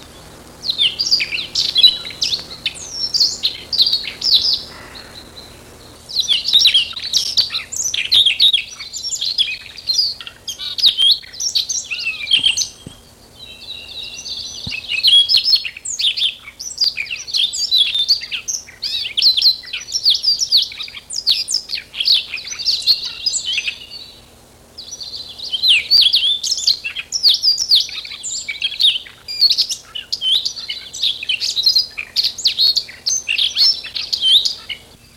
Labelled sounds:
Siberian Rubythroat (Calliope calliope)
- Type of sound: song